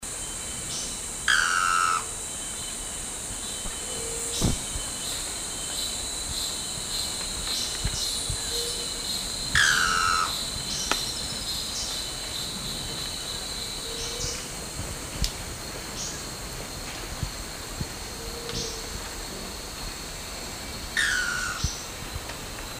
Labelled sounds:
Southern Bentbill (Oncostoma olivaceum)
- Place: RNA El Paujil, Serrania de las Quinchas, Santander, Colombia
- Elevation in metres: 250
- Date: 2009-01-16 11:00